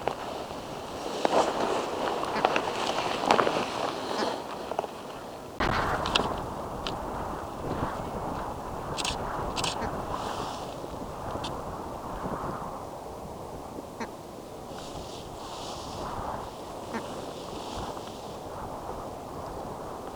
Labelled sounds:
Great Skua (Stercorarius skua)